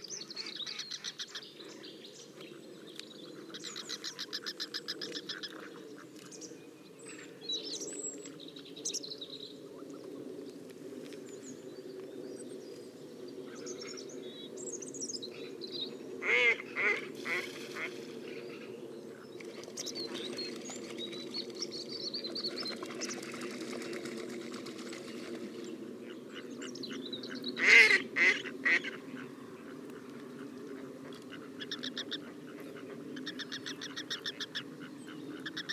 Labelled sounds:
Common Tern (Sterna hirundo)
- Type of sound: call